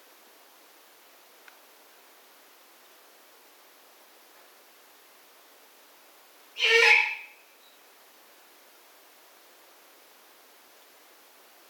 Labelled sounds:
Great Horned Owl (Bubo virginianus)
- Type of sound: begging call